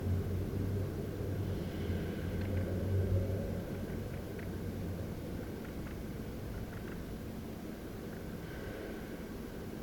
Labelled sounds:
Common Moorhen (Gallinula chloropus)
- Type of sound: nocturnal flight call
- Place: Barcelonès (near Barcelona), Barcelona, Catalunya, Spain
- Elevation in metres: 60
- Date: 2020-03-29 01:41